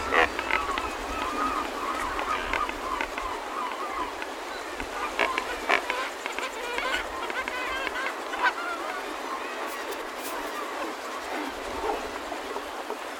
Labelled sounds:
European Shag (Gulosus aristotelis)
- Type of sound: call